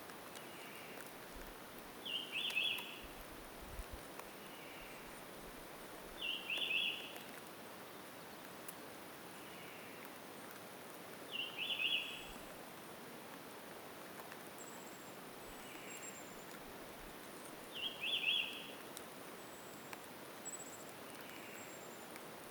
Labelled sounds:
White-whiskered Laughingthrush (Trochalopteron morrisonianum)
- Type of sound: song